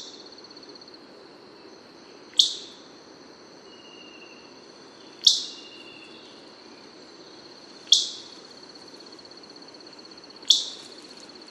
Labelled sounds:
Lesser Melampitta (Melampitta lugubris)
- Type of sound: call